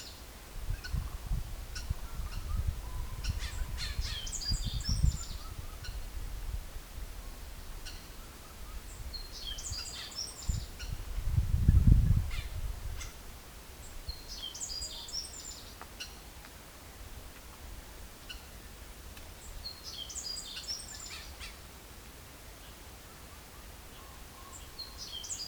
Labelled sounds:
Black-faced Bunting (Emberiza spodocephala)